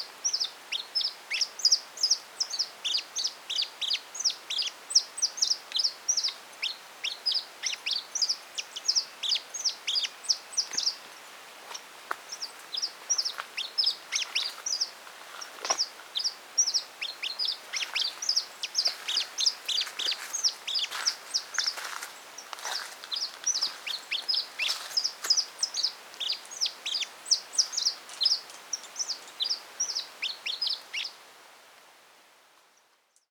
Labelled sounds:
Glossy Flowerpiercer (Diglossa lafresnayii)
- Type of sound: song